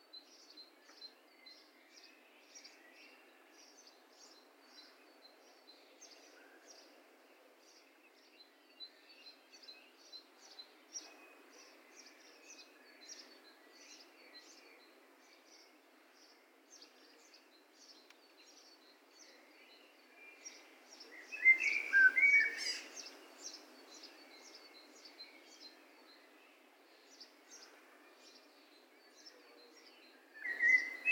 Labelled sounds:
House Sparrow (Passer domesticus)